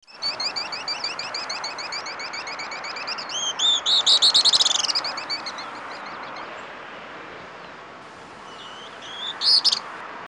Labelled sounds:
Rusty-fronted Canastero (Asthenes ottonis)
- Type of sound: call, song
- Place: Huacarpay surrounding area - Cusco, Peru
- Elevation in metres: 3130
- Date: 2007-10-22 08:30
- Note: Intense song with calls